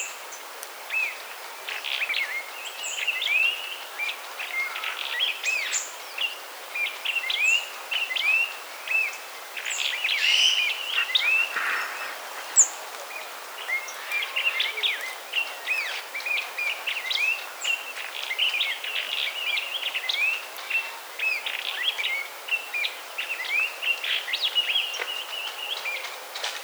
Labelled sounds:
Brown Bullfinch (Pyrrhula nipalensis)
- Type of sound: song